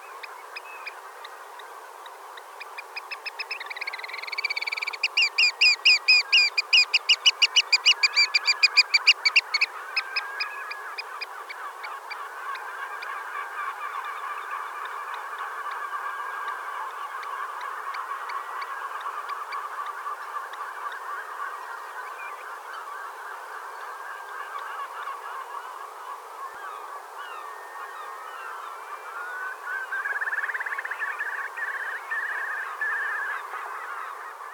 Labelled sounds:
Eurasian Oystercatcher (Haematopus ostralegus)
- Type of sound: call